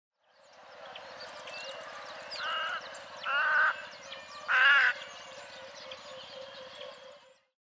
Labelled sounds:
Little Egret (Egretta garzetta)
- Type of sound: call
- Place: Nyumba ya Mungu dam, Kilimanjaro, Tanzania
- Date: 2019-11-07 09:30